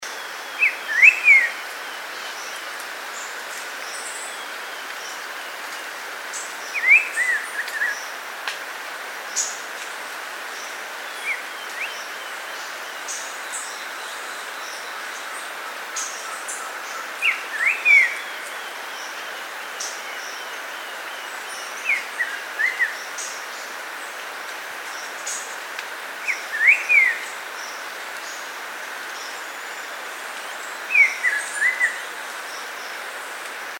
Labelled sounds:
Black-throated Grosbeak (Saltator fuliginosus)
- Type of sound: song
- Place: Reserva Ecológica de Guapiaçu, RJ, Brazil
- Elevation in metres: 500
- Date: 2005-04-15 10:25